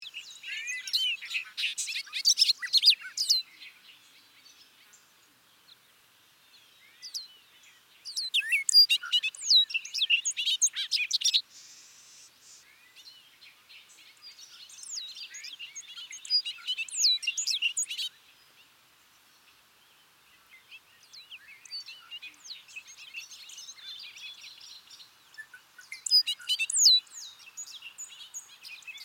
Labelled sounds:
Bobolink (Dolichonyx oryzivorus)
- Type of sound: song
- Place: Case Farm, Gates Mills, Ohio, United States
- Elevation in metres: 330
- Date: 2010-05-23 11:37